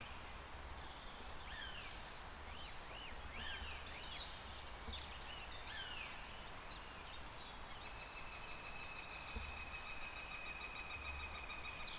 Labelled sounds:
Northern Goshawk (Accipiter gentilis)
- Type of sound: alarm call, begging call, call
- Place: Great Britain (near Redlynch), Hampshire, England, United Kingdom
- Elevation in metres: 110
- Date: 2021-05-14 15:37